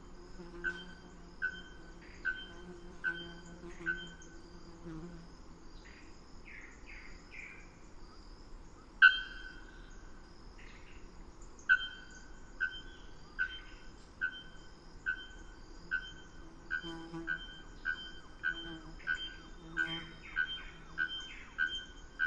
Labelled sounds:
Bare-throated Bellbird (Procnias nudicollis)
- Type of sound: song